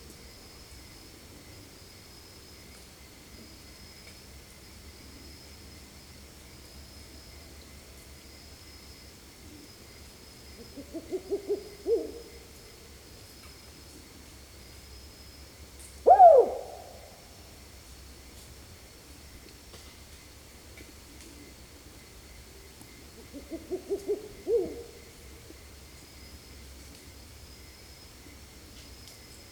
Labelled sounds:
Black-banded Owl (Strix huhula)